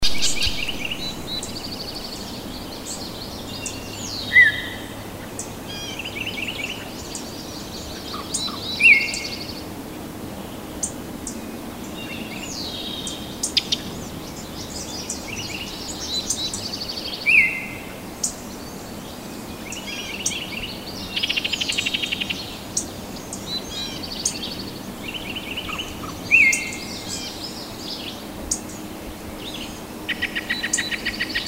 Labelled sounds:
Yellow-breasted Chat (Icteria virens)
- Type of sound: song
- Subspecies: virens
- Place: Seven Islands Wildlife Refuge, Knoxville, Tennessee, United States
- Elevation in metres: 150
- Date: 2011-05-01